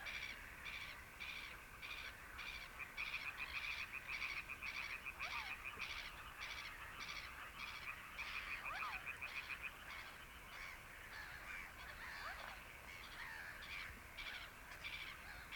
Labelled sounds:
Black-headed Gull (Chroicocephalus ridibundus)
- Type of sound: call